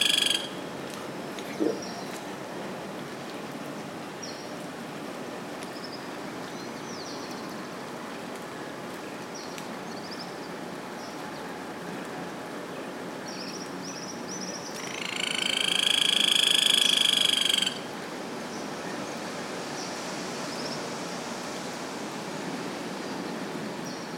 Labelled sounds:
Golden-olive Woodpecker (Colaptes rubiginosus)
- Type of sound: song